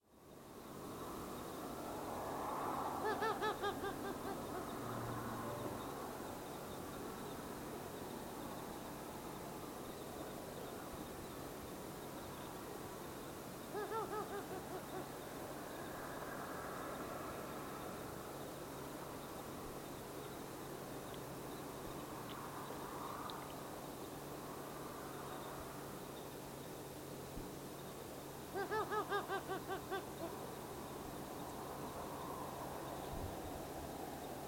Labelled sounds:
Eurasian Eagle-Owl (Bubo bubo)
- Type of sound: alarm call
- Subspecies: hispanus
- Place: Casas Novas, Mouriscas, Abrantes, Santarém District, Portugal
- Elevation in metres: 100
- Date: 2013-10-17 21:00
- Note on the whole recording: Habitat: smal village, vineyards and traditional olive groves. Stream with shrub vegetation. Perched on a electric pole. When he saw me started calling. Same call in XC140199 and XC143448. Noise of a highway